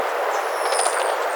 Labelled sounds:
Scintillant Hummingbird (Selasphorus scintilla)
- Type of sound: display
- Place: Savegre Hotel, San Gerardo de Dota, Costa Rica
- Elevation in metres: 2000
- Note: used in a scientific publication in Wilson Journal of Ornithology